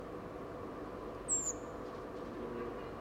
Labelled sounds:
Redwing (Turdus iliacus)
- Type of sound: nocturnal flight call
- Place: Oldenburg, Niedersachsen, Germany
- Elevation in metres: 10
- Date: 2022-03-26 01:00